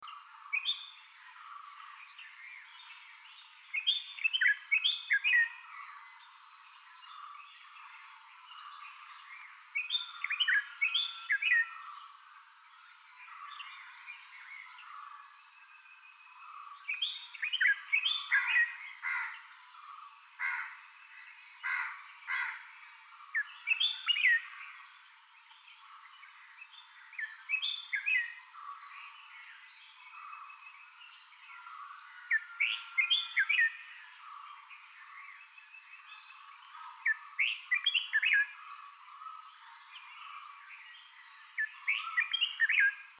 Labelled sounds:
Red-whiskered Bulbul (Pycnonotus jocosus)
- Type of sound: call, song
- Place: Aldona, North Goa, Goa, India
- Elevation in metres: 0
- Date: 2012-05-19 16:28